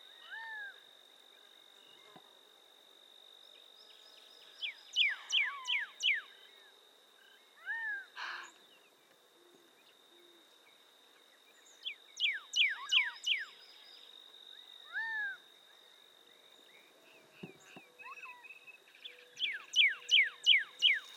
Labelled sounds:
Pyrrhuloxia (Cardinalis sinuatus)
- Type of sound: song